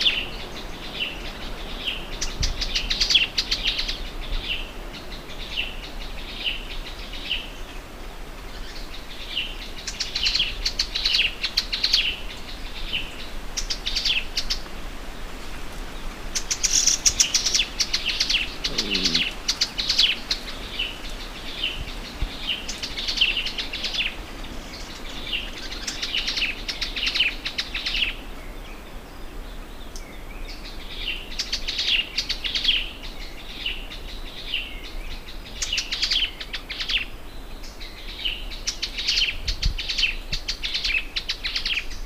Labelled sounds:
Red-tailed Vanga (Calicalicus madagascariensis)
- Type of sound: call